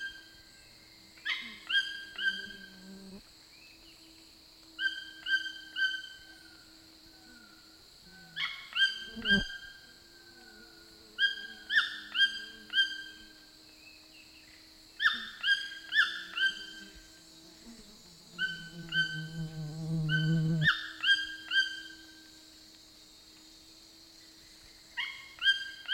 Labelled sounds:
White-throated Toucan (Ramphastos tucanus)